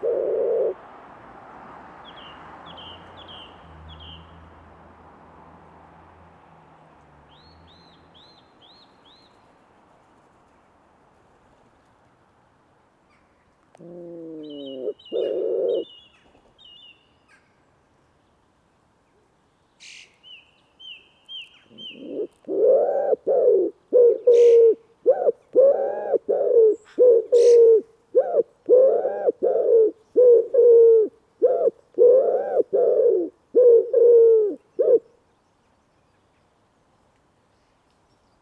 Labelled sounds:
Common Wood Pigeon (Columba palumbus)
- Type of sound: song